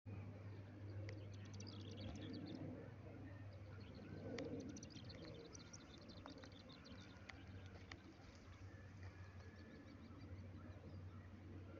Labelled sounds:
Mediterranean Short-toed Lark (Alaudala rufescens)
- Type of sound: subsong
- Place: Maxorata (near La Oliva), Las Palmas, Canarias, Spain
- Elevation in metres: 220
- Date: 2023-02-20 12:39